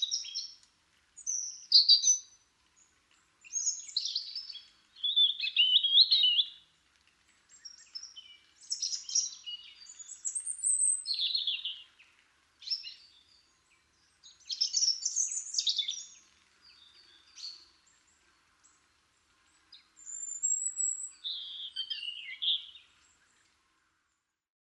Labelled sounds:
European Robin (Erithacus rubecula)